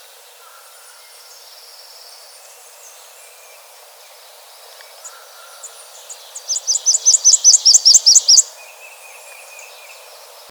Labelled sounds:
Prothonotary Warbler (Protonotaria citrea)
- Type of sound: call